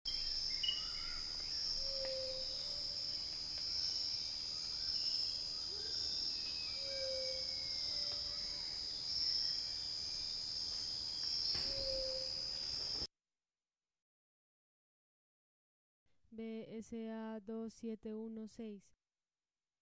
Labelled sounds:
Ruddy Quail-Dove (Geotrygon montana)
- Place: PNN Chiribiquete, río Mesay Puerto abeja, Colombia
- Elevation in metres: 350
- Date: 1999-01-06